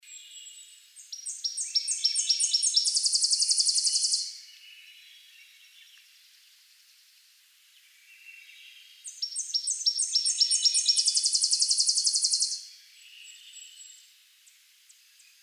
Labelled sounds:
Tennessee Warbler (Leiothlypis peregrina)
- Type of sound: song
- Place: Beaver Lake Recreation Site, Liard Highway Km 10, British Columbia, Canada
- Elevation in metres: 550
- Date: 2014-06-15 05:35
- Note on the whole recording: Individual No 4